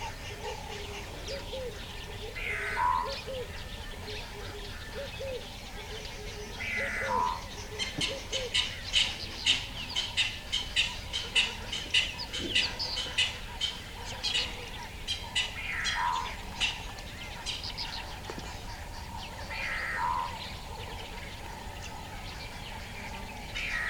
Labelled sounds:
Tropical Boubou (Laniarius major)
- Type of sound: duet